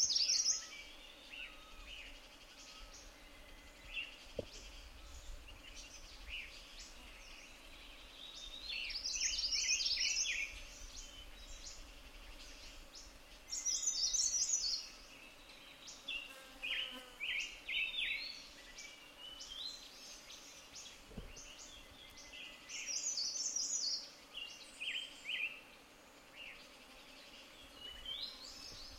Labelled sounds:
Davison's Leaf Warbler (Phylloscopus intensior)
- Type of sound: song